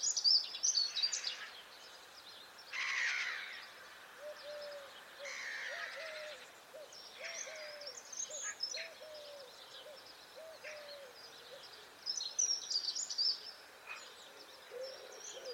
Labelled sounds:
Dunnock (Prunella modularis)
- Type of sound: song